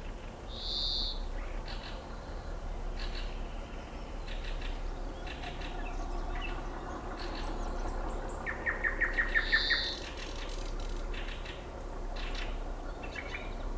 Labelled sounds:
European Greenfinch (Chloris chloris)